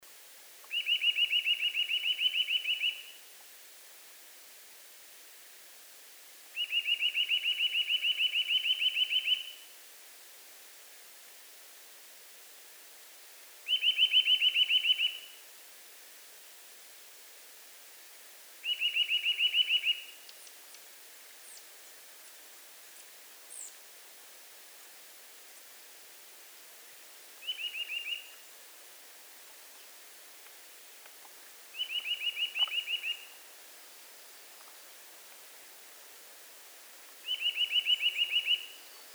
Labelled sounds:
Eurasian Nuthatch (Sitta europaea)
- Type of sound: song
- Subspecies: baicalensis
- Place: Erdene, Ulaanbaatar (approx location), Mongolia
- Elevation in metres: 2000
- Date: 2019-05-20 08:10